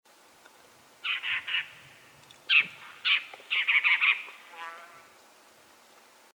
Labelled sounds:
Cactus Wren (Campylorhynchus brunneicapillus)
- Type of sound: call
- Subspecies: bryanti
- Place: Mesa la Pitahaya, Mexico
- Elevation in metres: 300
- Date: 2001-03-04 11:30
- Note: territory No 2 today; two birds calling